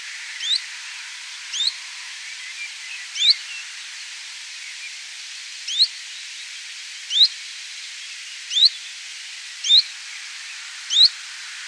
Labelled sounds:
Common Chiffchaff (Phylloscopus collybita)
- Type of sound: call
- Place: Miesbach (near Bayrischzell), Oberbayern, Bayern, Germany
- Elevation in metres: 850
- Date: 2019-05-30 08:00